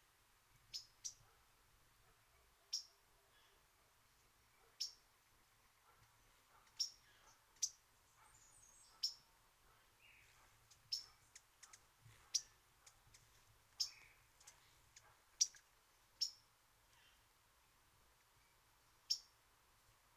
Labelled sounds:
Rose-bellied Bunting (Passerina rositae)
- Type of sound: call